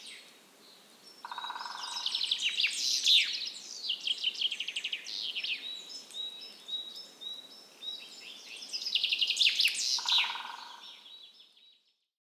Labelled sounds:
Common Chaffinch (Fringilla coelebs)
- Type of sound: song